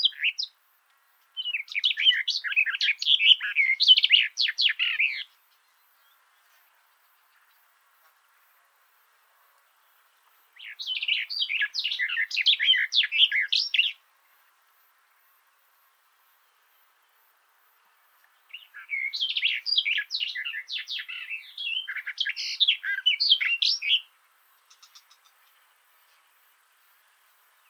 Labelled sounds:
Barred Warbler (Curruca nisoria)
- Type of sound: song